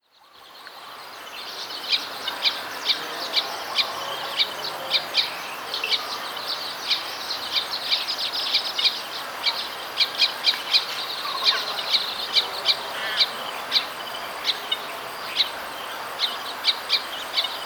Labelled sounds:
Baya Weaver (Ploceus philippinus)
- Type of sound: call
- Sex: male
- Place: Thai Samakkhi Village, Amphoe Wang Nam Khiao, Chang Wat Nakhon Ratchasima, Thailand
- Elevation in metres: 440
- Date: 2020-09-05 15:37
- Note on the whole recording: Lone male atop some grass calling 100m away. Nests were a further 50m off